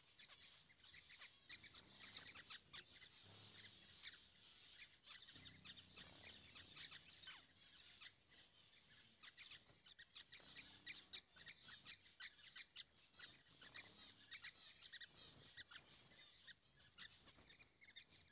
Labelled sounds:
Painted Finch (Emblema pictum)